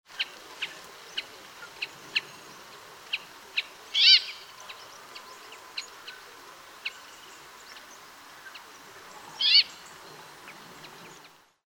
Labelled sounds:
Brambling (Fringilla montifringilla)
- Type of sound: flight call
- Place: Kalmthout, Antwerpen, Vlaanderen, Belgium
- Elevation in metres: 20
- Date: 2020-10-23 10:15
- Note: Birds in flight on migration